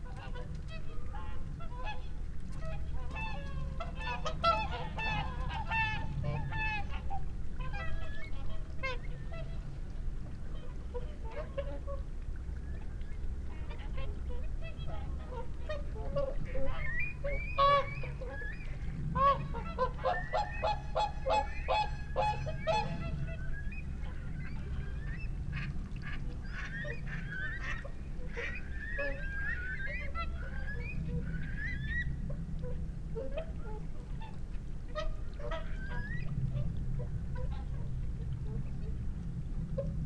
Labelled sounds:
Whooper Swan (Cygnus cygnus)